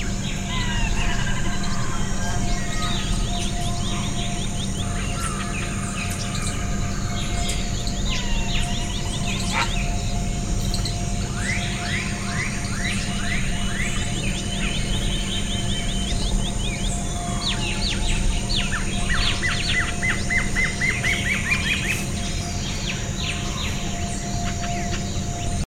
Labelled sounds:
Black-crested Antshrike (Sakesphorus canadensis)